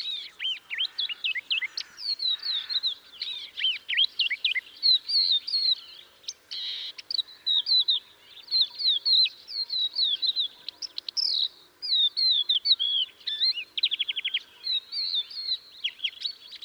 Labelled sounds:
Crested Lark (Galerida cristata)
- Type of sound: song